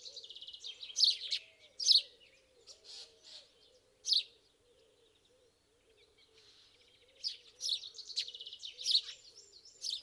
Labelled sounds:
House Sparrow (Passer domesticus)
- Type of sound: call